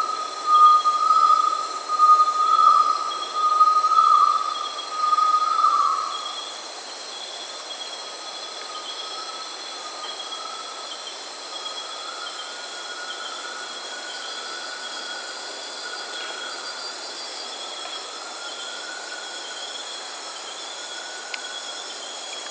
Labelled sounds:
Great Tinamou (Tinamus major)
- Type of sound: Call